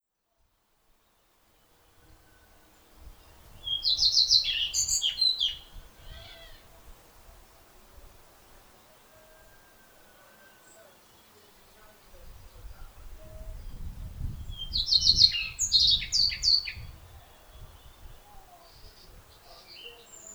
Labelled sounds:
Common Redstart (Phoenicurus phoenicurus)
- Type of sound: song
- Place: Civitella del Tronto, TE, Italy
- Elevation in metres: 600
- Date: 2019-04-20 10:30
- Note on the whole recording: Singing duel between two neighbouring males